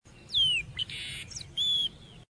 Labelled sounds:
Yellow-rumped Marshbird (Pseudoleistes guirahuro)
- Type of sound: song
- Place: Isla Apipé Grande, Corrientes, Argentina, -27.29, -56.56
- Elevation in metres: 60
- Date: 1999-10-13 18:30